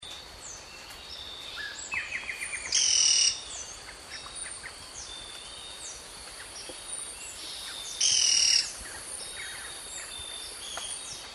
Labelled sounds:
Scale-crested Pygmy Tyrant (Lophotriccus pileatus)
- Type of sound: song
- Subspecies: pileatus
- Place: Sector Colibrí, Cordillera del Cóndor (Zamora Chinchipe), Ecuador
- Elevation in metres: 1400
- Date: 2013-03-15 07:00
- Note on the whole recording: Una de las aves más comunes de este sector, grabada en el borde del un bosque maduro poco intervenido